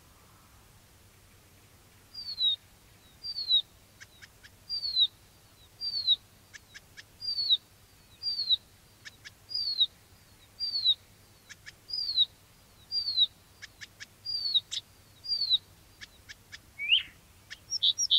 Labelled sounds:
Blyth's Reed Warbler (Acrocephalus dumetorum)